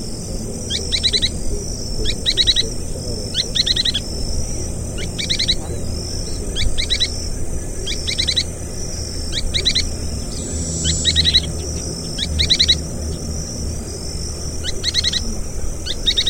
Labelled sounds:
Spix's Spinetail (Synallaxis spixi)